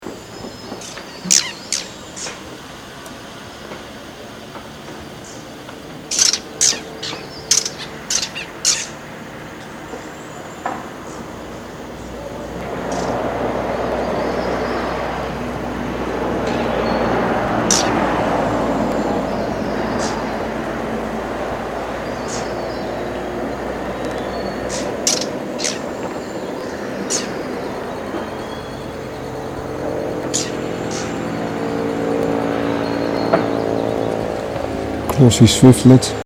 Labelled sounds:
Plume-toed Swiftlet (Collocalia affinis)
- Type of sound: song
- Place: Mount Kinabalu, Sabah, Borneo, Malaysia